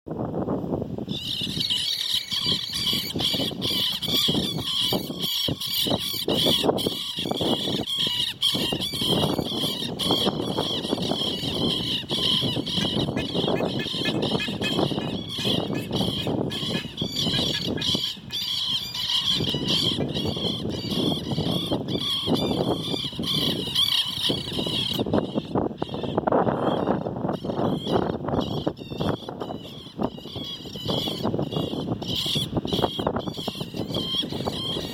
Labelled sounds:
Southern Lapwing (Vanellus chilensis)
- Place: Carretera Austral / Puente Chamiza (near Chamiza), Llanquihue, Los Lagos, Chile
- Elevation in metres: 10
- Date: 2020-07-25 10:52